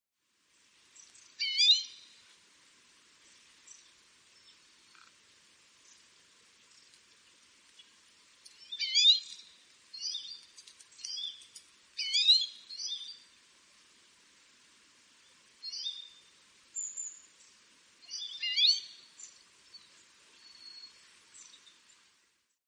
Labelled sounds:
Common Redpoll (Acanthis flammea)
- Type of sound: call
- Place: Gilze, Gilze en Rijen, Noord-Brabant, Netherlands
- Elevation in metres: 20
- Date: 2018-11-18 11:00
- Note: foeragerend in boomtoppen, ca 20 ex